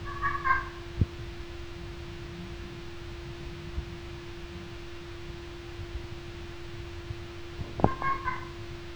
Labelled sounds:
Red-throated Caracara (Ibycter americanus)
- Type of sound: call
- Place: La Marea, Darien, Panama
- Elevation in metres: 80
- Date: 2018-11-27 04:30
- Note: No modification to the recording; Habitat; Tropical Evergreen Forest Behavior: Group of Red Throated Caracaras vocalizing because they detected us walking